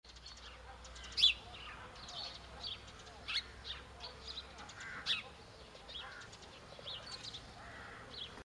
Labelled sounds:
House Sparrow (Passer domesticus)
- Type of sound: song
- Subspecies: domesticus
- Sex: male
- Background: Rook (Corvus frugilegus)
- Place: Toky, Pidvolochys'kyi district, Ternopil's'ka oblast, Ukraine
- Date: 2018-03-16 13:52